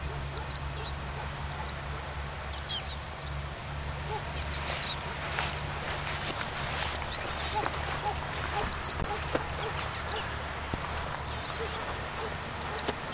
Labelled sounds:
Robin Accentor (Prunella rubeculoides)
- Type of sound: call
- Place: Hainan, Qinghai, China
- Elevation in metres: 3900
- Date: 2014-07-04 16:00